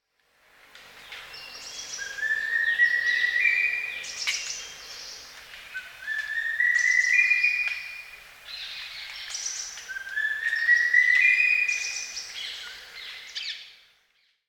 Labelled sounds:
Changeable Hawk-Eagle (Nisaetus cirrhatus)
- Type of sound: call
- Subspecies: limnaeetus
- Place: Bardia National Park, Bheri, Mid-Western Region, Nepal
- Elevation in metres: 160
- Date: 2013-01-09 10:00